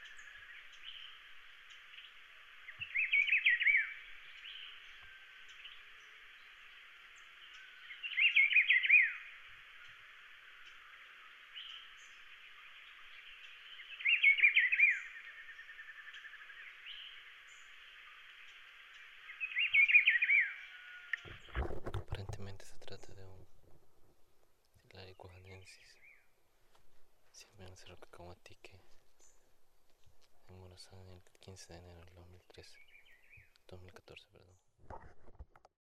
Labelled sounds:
Rufous-browed Peppershrike (Cyclarhis gujanensis)
- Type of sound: song